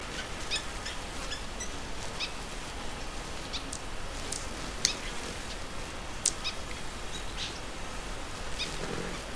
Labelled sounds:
Blue-naped Chlorophonia (Chlorophonia cyanea)
- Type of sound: call
- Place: Itatiaia National Park, Rio de Janeiro, Brazil
- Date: 2004-07-29 16:00
- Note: ID certainty 100%. (Archiv. tape 327 side A track 11 seq. C)